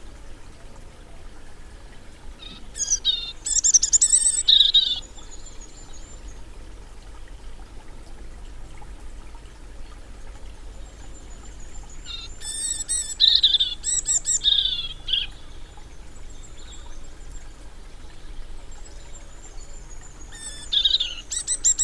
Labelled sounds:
European Robin (Erithacus rubecula)
- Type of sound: song